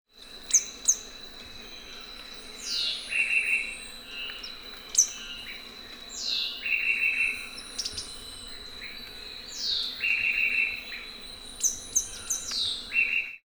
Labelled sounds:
Ornate Stipplethroat (Epinecrophylla ornata)
- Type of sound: call
- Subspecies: saturata
- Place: Wildsumaco, 5km NW Guagua Sumaco, Napo, Ecuador
- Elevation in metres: 1450
- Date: 2011-02-04 9:50